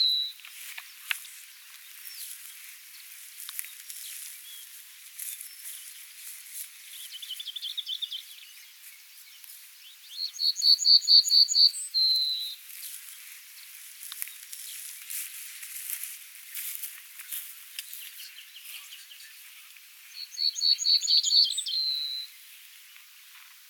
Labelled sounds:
Pine Bunting (Emberiza leucocephalos)
- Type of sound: song
- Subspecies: leucocephalos
- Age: adult
- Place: Коргалжын, Korgalzhyn District, Akmola Province, Kazakhstan
- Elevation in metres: 340
- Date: 2023-05-25 08:00